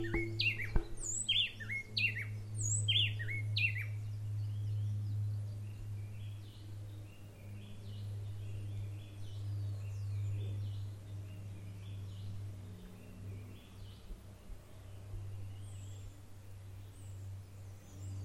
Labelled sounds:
Grey-breasted Wood Wren (Henicorhina leucophrys)
- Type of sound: song
- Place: Santa Rosa de Osos, Antioquia, Colombia
- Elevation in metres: 2700
- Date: 2016-04-14 08:00
- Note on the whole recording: individual very active vocally at forest edge. Recording distance was 7 meters